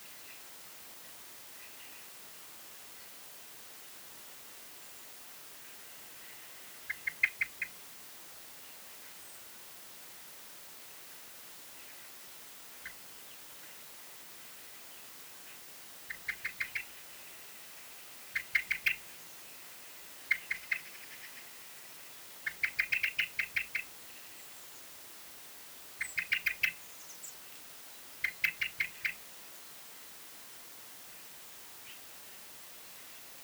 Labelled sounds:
Common Blackbird (Turdus merula)